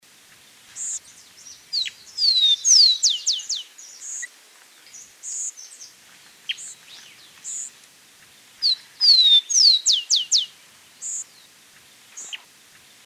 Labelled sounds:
Rufous-collared Sparrow (Zonotrichia capensis)
- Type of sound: call, song
- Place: Tunal, Comarapa, Santa Cruz, Bolivia
- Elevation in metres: 1720
- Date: 2021-02-20 16:16
- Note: DCB 823-19a, young bird call and adult song